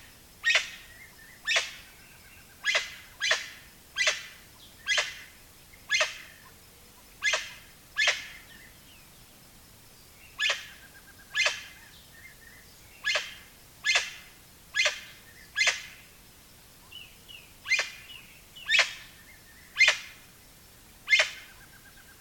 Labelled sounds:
Colombian Chachalaca (Ortalis columbiana)
- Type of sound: call